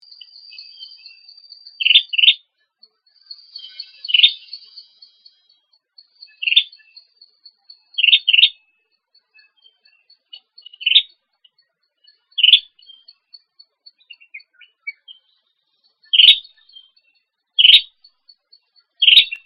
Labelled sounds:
Dark-necked Tailorbird (Orthotomus atrogularis)
- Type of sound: call
- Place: Khao Pra Bang Khram, Thailand
- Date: 2012-07-16